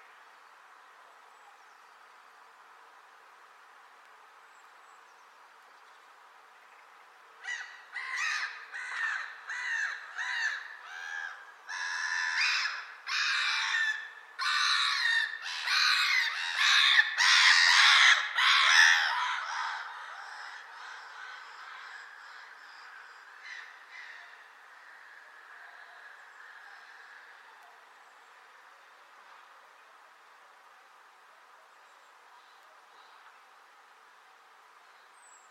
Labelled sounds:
Black-headed Gull (Chroicocephalus ridibundus)
- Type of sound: flight call